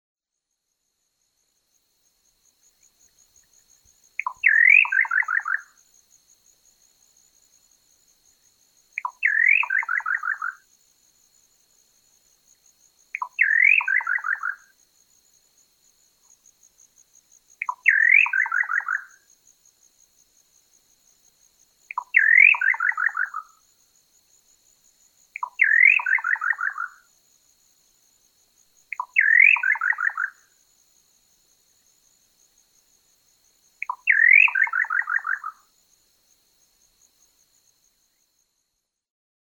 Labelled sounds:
Little Nightjar (Setopagis parvula)
- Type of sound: song
- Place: Estancia El Potrero, Gualeguaychu, Entre Rios, Argentina
- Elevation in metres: 55